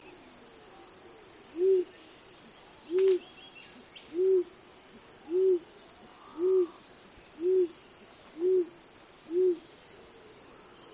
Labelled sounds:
Banded Fruit Dove (Ptilinopus cinctus)
- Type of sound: call
- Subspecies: cinctus
- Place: Mount Taur, Romang Island, Banda Sea, Indonesia
- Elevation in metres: 300
- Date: 2010-10-15 08:00